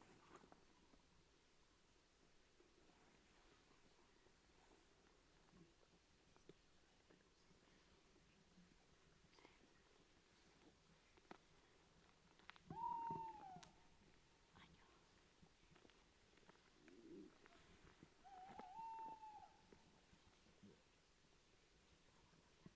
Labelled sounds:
Tawny Owl (Strix aluco)
- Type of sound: song